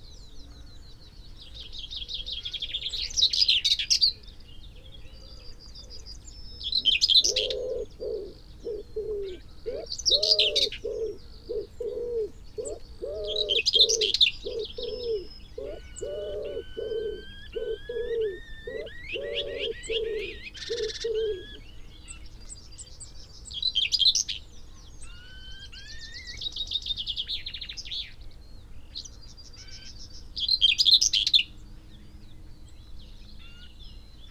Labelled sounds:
Common Whitethroat (Curruca communis)
- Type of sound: song